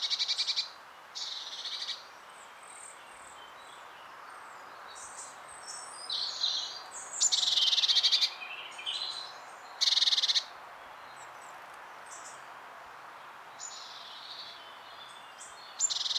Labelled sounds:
Eurasian Blue Tit (Cyanistes caeruleus)
- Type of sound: call